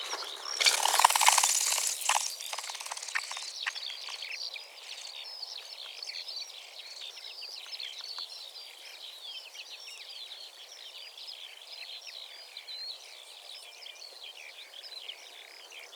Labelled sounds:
Grey Partridge (Perdix perdix)
- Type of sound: flight call
- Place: Gmina Hańsk (near Wojciechów), włodawski, lubelskie, Poland
- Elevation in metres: 160
- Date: 2019-03-20 09:00